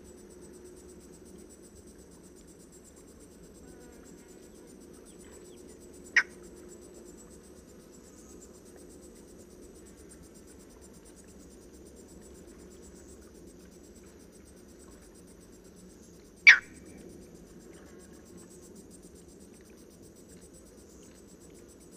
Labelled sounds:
Green Heron (Butorides virescens)
- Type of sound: call